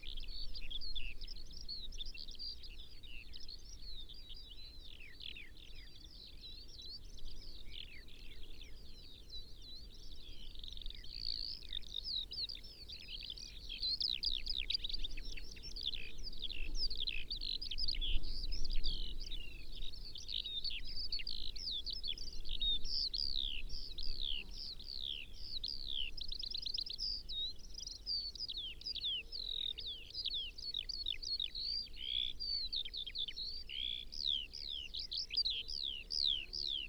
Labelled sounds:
Eurasian Skylark (Alauda arvensis)